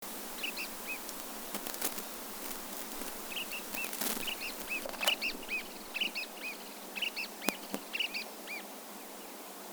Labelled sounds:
Lesser Wagtail-Tyrant (Stigmatura napensis)
- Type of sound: song
- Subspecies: bahiae
- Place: Inhambupe, Bahia, Brazil
- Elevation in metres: 200
- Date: 2014-03-19 08:30